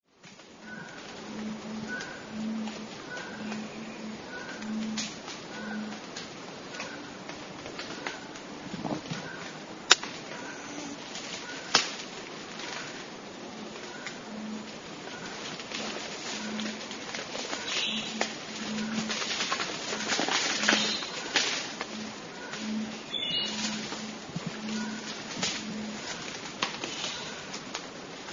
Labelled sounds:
Red-ruffed Fruitcrow (Pyroderus scutatus)
- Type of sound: song
- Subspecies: masoni
- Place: Río Blanco (Parte Alta), Cordillera del Cóndor, Ecuador
- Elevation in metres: 2100
- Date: 2017-02-14 08:00